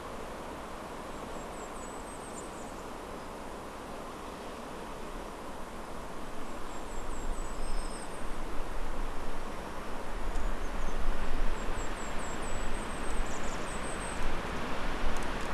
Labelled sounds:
Golden-crowned Kinglet (Regulus satrapa)
- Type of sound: call, song
- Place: Alder Island, Haida Gwaii, British Columbia, Canada
- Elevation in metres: 30
- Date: 2013-06-15 06:30